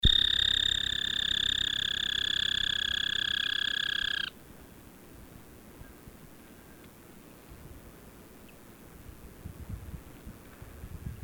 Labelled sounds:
Paramo Tapaculo (Scytalopus opacus)
- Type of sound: call
- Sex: male
- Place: Carchi: Quebrada de Potrerillos, pass on Maldonado road, Ecuador
- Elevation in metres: 3980
- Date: 1990-11-17
- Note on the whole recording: Collected (ZMUC 80192). Tape ref. XIIA 100-111